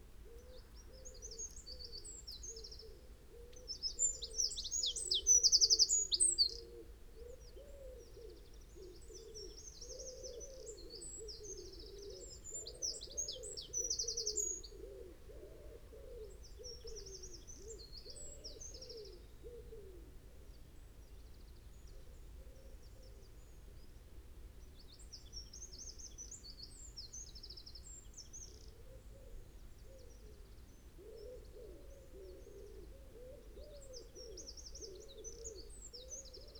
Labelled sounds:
Eurasian Wren (Troglodytes troglodytes)